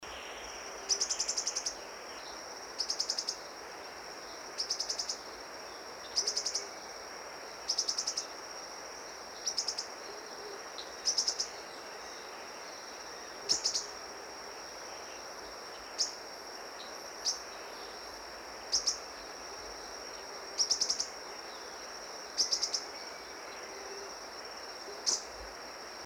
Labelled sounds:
Squamate Antbird (Myrmoderus squamosus)
- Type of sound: song
- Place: Sao Paulo; Fazenda Capricornia, near Ubatuba, Brazil
- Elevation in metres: 340
- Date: 1997-12-24